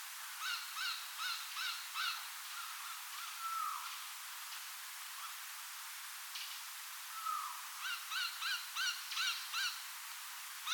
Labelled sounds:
Shelley's Greenbul (Arizelocichla masukuensis)
- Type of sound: call